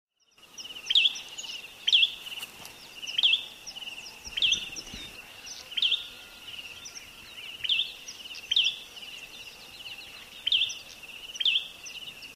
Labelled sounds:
Singing Cisticola (Cisticola cantans)
- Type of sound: song
- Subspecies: pictipennis
- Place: Kavirondo Escarpment, Kenya
- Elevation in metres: 1550
- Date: 2012-02-19 09:00
- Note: Subspecies id based on range given in Zimmerman et al. but could possibly also be C.c.belli